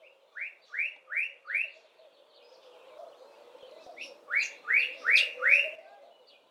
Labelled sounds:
Olive Bushshrike (Chlorophoneus olivaceus)
- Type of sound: call
- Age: adult
- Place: 12 Willeton Road (near Makhanda), Western District, Eastern Cape, South Africa
- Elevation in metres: 600
- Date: 2021-09-29 07:00
- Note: Bird calling from a thick shrub where it was gleaning insects early in the morning in springtime